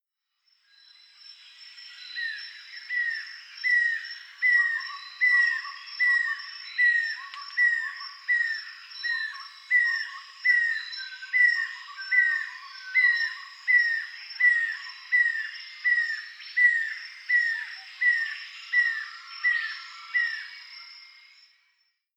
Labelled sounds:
Black-throated Wren-Babbler (Turdinus atrigularis)
- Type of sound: song
- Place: nr. Lesan Protection Forest, Kabupaten Berau, Kalimantan Timur, Indonesia
- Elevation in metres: 90
- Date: 2019-07-17 07:00
- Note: Recorded in mature secondary forest, with high species richness. Decent recording and should be easily identifiable for someone